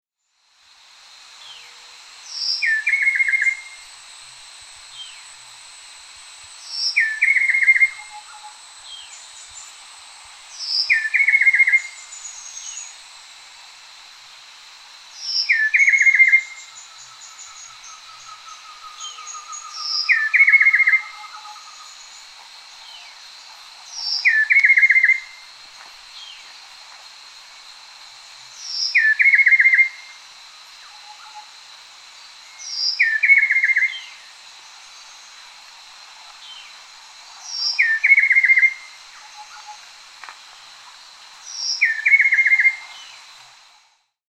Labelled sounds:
White-breasted Wood Wren (Henicorhina leucosticta)
- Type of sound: song
- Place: RNA El Paujil, Santander, Colombia
- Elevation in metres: 310
- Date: 2011-02-02 08:00